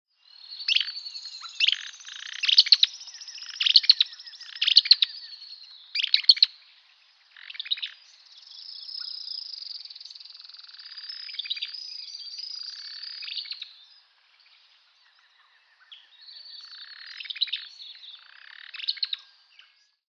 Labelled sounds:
Tawny-crowned Pygmy Tyrant (Euscarthmus meloryphus)
- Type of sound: song
- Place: North-east of Taco Pozo, Chaco, Argentina
- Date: 2013-10-23 06:00